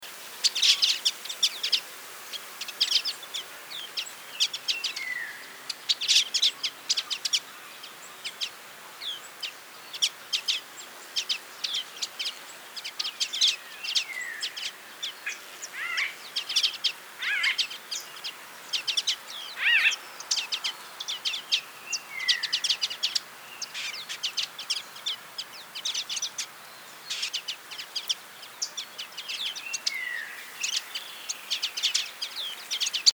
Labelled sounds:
Crimson-rumped Waxbill (Estrilda rhodopyga)
- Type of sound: call
- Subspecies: centralis
- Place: PDs Patch, W of Arusha, Arusha Region, Tanzania
- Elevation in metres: 1400
- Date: 2017-11-07 12:41